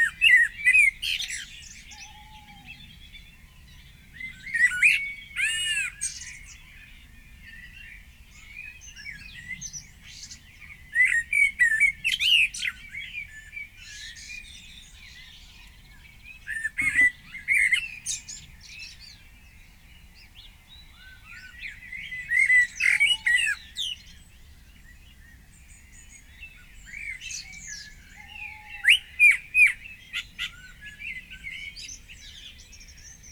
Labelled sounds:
Common Blackbird (Turdus merula)
- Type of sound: song